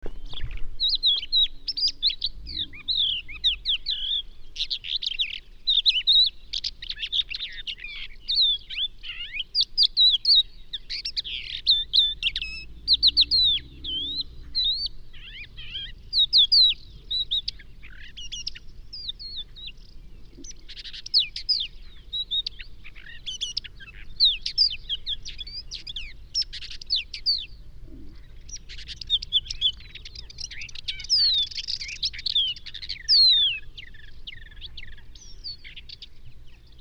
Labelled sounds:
Crested Lark (Galerida cristata)
- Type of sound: alarm call, song
- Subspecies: caucasica
- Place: Kakheti, Georgia
- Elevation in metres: 380
- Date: 2009-06-01 11:00